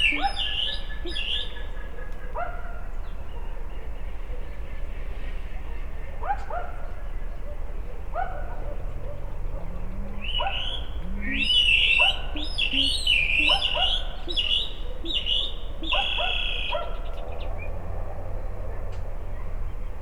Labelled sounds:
Plumbeous Rail (Pardirallus sanguinolentus)
- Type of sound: song